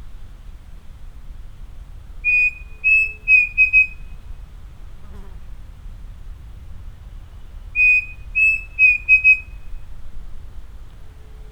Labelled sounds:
Pavonine Cuckoo (Dromococcyx pavoninus)
- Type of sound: song